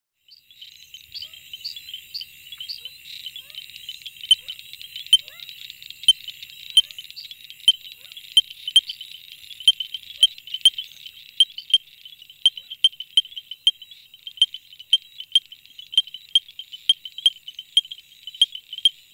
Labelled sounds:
Variable Reed Frog (Hyperolius concolor)